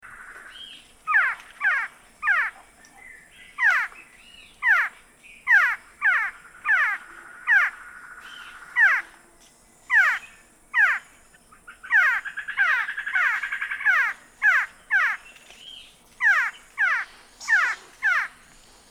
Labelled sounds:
Amazonian Antshrike (Thamnophilus amazonicus)
- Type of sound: call
- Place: Cristalino Jungle Lodge, MT, Brazil
- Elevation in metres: 260
- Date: 2012-10-09 17:20
- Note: natural vocalization; calls from a female bird moving through the mid-story of dense varzea forest. Song from the male of a pair in the background